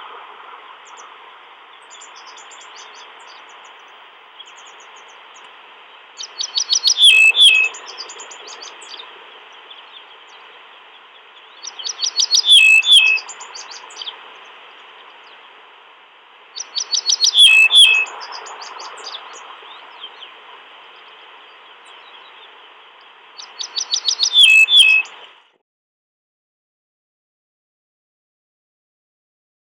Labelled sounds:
Ortolan Bunting (Emberiza hortulana)
- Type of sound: song